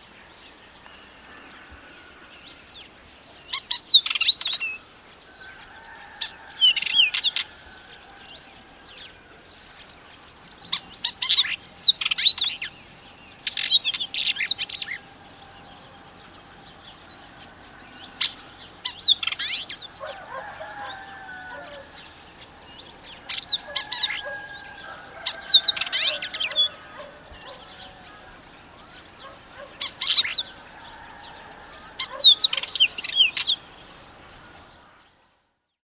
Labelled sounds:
Northern Wheatear (Oenanthe oenanthe)
- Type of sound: song